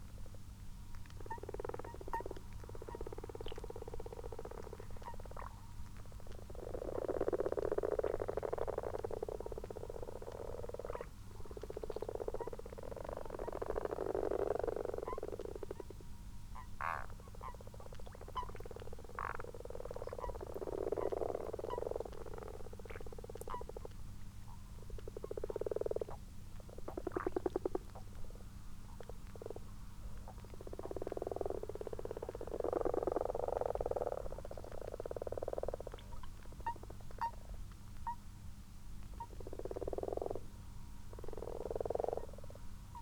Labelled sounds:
Common Frog (Rana temporaria)
- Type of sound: advertisement call